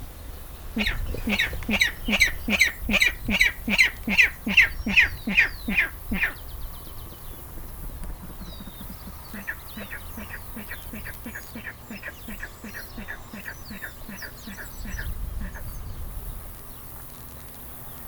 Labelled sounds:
Spotted Rail (Pardirallus maculatus)
- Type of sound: song
- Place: Tremembé, São Paulo, Brazil
- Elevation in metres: 650
- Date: 2017-01-19 11:00